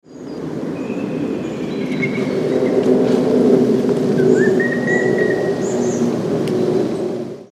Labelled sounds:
Grey-headed Woodpecker (Picus canus)
- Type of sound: call
- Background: Hawfinch (Coccothraustes coccothraustes)
- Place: Viernheimer Heide, Germany
- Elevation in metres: 98
- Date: 2010-08-22 08:40
- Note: first a series of calls of a flying bird, then of the bird sitting